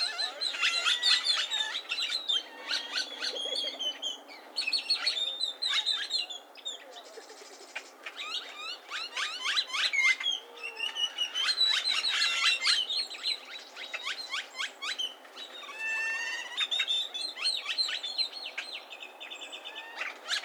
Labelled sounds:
Great-tailed Grackle (Quiscalus mexicanus)